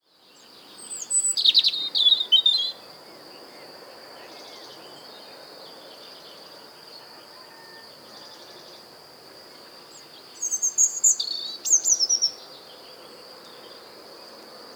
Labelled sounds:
European Robin (Erithacus rubecula)
- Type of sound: song
- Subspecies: rubecula
- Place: Andon, Alpes-Maritimes, Provence-Alpes-Côte d'Azur, France
- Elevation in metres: 1100
- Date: 2016-05-28 08:55